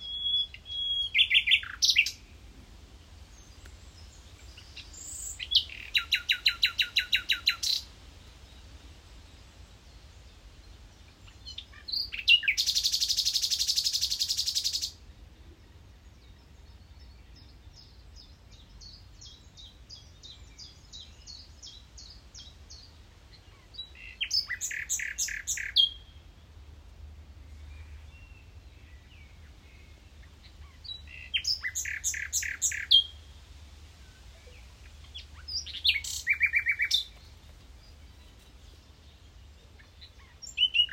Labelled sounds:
Common Nightingale (Luscinia megarhynchos)
- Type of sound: song